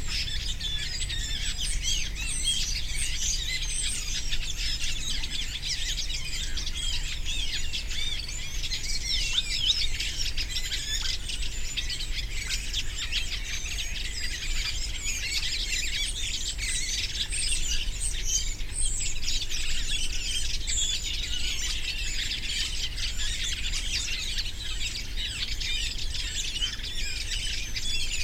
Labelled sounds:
Redwing (Turdus iliacus)
- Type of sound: call